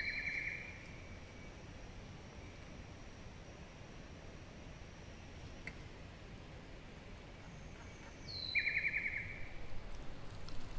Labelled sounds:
Bower's Shrikethrush (Colluricincla boweri)
- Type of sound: call